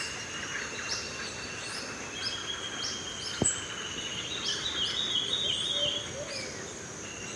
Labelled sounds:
Inambari Woodcreeper (Lepidocolaptes fatimalimae)
- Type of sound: song
- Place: Waqanki Lodge, Peru
- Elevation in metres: 1000
- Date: 2022-11-12 08:30